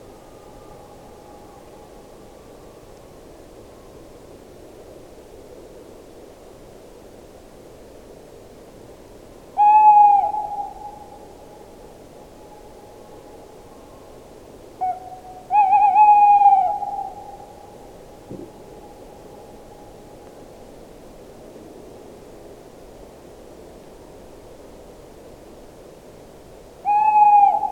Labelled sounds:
Tawny Owl (Strix aluco)